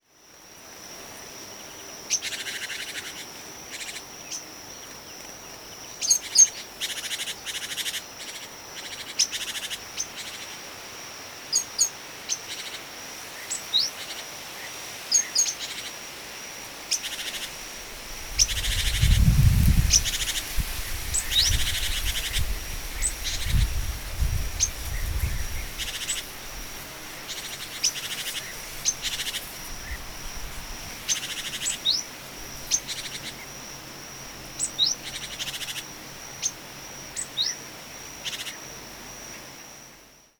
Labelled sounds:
Great Tit (Parus major)
- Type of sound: song
- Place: Marjal dels Moros (Sagunt), Valencia, Comunidad Valenciana, Spain
- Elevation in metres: 0
- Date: 2020-06-17 21:06